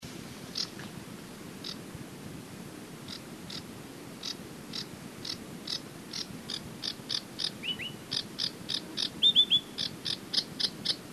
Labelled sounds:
Sedge Warbler (Acrocephalus schoenobaenus)
- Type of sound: song
- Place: Pogorzelce, Poland
- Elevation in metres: 150
- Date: 1988-06-30
- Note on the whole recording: First half of recording. Ref. tape 2A 47-84